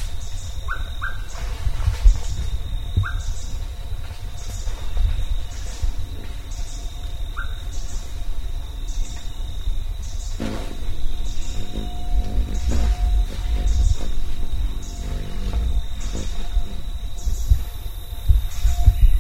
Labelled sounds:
Blackish Tapaculo (Scytalopus latrans)
- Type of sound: song